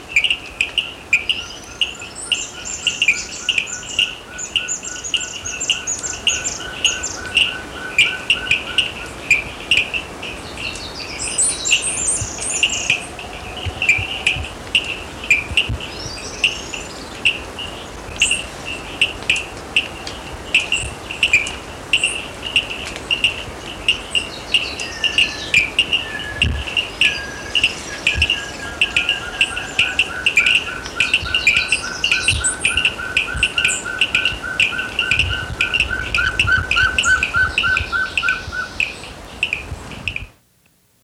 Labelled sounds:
Andean Pygmy Owl (Glaucidium jardinii)
- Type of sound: duet